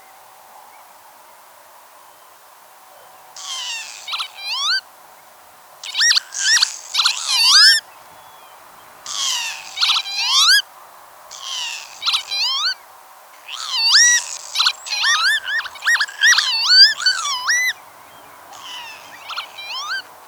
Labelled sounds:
Northern Lapwing (Vanellus vanellus)